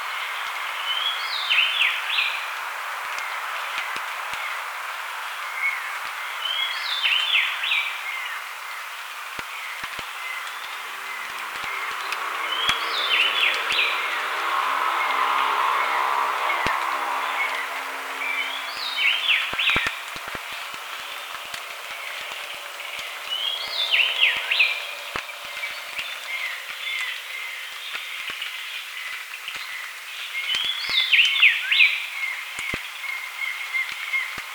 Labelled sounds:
Spot-breasted Wren (Pheugopedius maculipectus)
- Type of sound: song